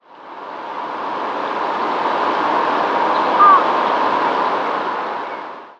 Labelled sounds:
Eurasian Bittern (Botaurus stellaris)
- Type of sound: flight call, nocturnal flightcall
- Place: Hägendorf, Olten, Solothurn, Switzerland
- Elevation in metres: 500
- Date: 2019-04-16 03:12